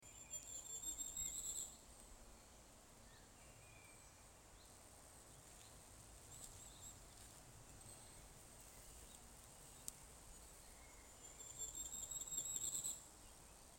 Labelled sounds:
Common Firecrest (Regulus ignicapilla)
- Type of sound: song
- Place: Uppsala, Uppsala, Uppsala län, Sweden
- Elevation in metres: 40
- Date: 2019-06-07 14:00
- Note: Changed from wav to mp3